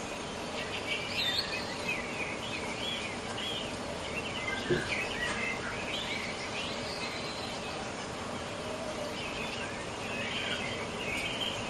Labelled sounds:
Song Thrush (Turdus philomelos)
- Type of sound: song